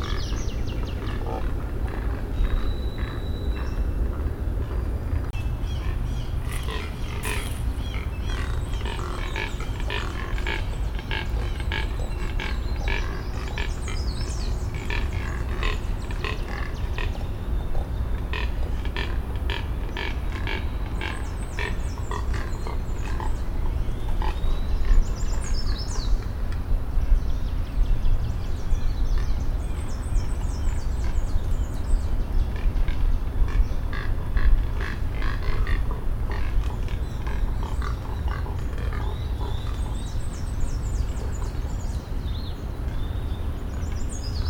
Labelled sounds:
Neotropic Cormorant (Nannopterum brasilianum)
- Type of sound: song